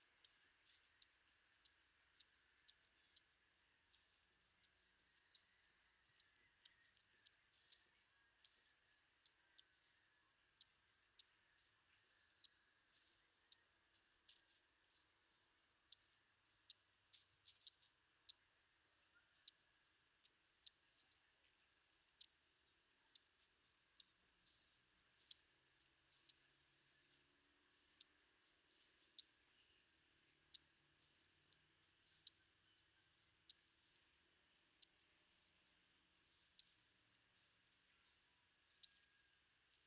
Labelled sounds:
MacGillivray's Warbler (Geothlypis tolmiei)
- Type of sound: call